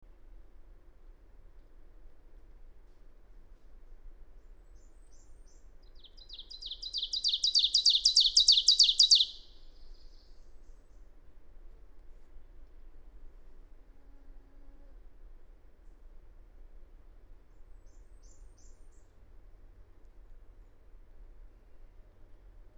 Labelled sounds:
Ovenbird (Seiurus aurocapilla)
- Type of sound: song
- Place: Lac-Supérieur, Les Laurentides Regional County Municipality, Quebec, Canada
- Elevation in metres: 320
- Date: 2008-06-05 11:00